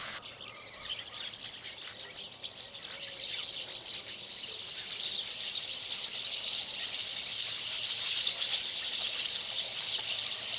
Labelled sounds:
Rosy Starling (Pastor roseus)
- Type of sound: call
- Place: Lun, Island Pag, Croatia
- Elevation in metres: 90
- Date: 2018-05-26 14:00
- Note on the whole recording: Flock..cca. 100-200 ex